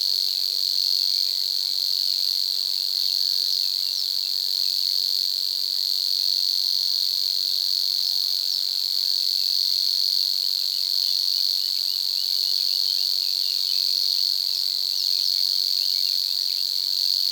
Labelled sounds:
Savi's Warbler (Locustella luscinioides)